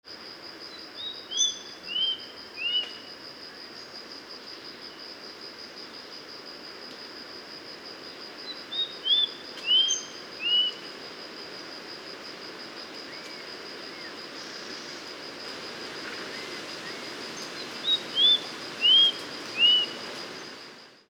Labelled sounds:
Black-winged Cuckooshrike (Lalage melaschistos)
- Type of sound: song
- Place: Prey Veng, Preah Vihear, Cambodia
- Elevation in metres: 90
- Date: 2012-12-28 10:12